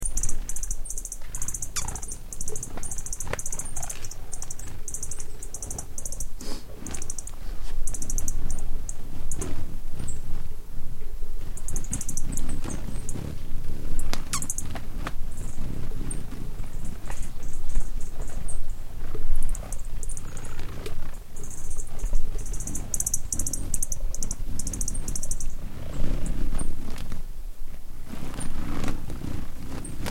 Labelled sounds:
Great Sapphirewing (Pterophanes cyanopterus)
- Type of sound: call
- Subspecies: peruvianus
- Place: Yanacocha reserve, Pichincha, Ecuador
- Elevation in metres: 3400
- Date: 2009-07-05 09:15
- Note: female hoverfeeding at feeder